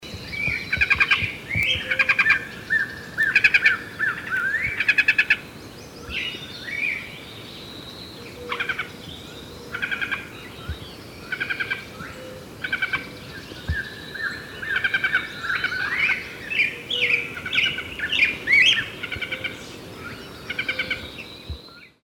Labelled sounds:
Henna-hooded Foliage-gleaner (Clibanornis erythrocephalus)
- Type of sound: song
- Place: Loja: Tambo Negro 10 km E Macará, Ecuador
- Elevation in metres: 650
- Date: 1991-02-05 07:25